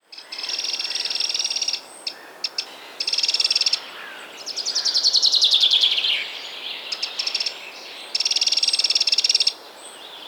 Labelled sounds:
Eurasian Wren (Troglodytes troglodytes)
- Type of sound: call, song
- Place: Östersundom, Helsinki, Uusimaa, Finland
- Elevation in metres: 0
- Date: 2021-04-22 10:05
- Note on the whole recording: First intensive, fast calling, then singing